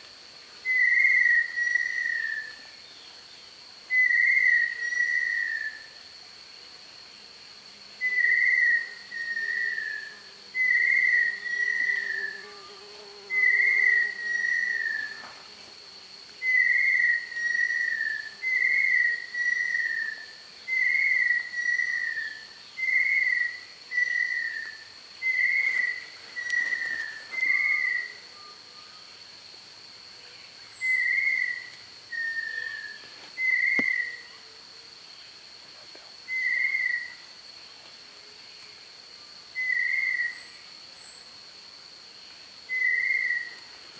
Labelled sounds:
Little Tinamou (Crypturellus soui)
- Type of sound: song